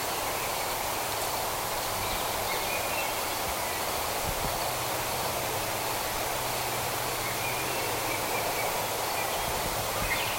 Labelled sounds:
Common Yellowthroat (Geothlypis trichas)
- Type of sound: song